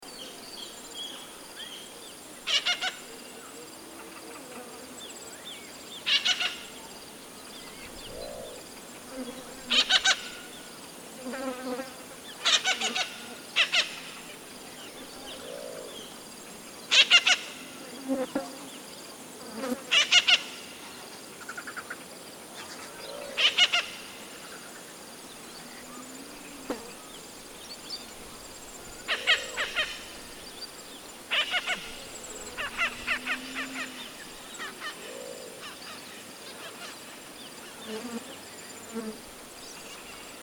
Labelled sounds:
Solomons Cockatoo (Cacatua ducorpsii)
- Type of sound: flight call
- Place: Betikama, Honiara, Capital Territory, Solomon Islands
- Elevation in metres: 10
- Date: 2015-09-20 17:14